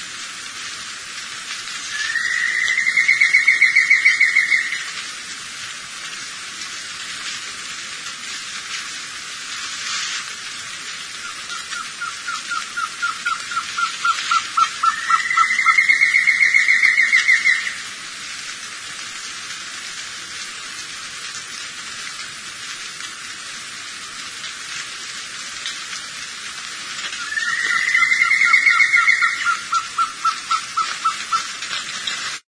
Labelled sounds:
Giant Antshrike (Batara cinerea)
- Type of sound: song